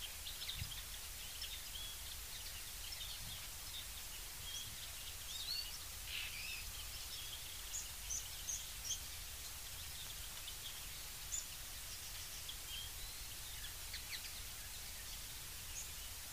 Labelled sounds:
Common Linnet (Linaria cannabina)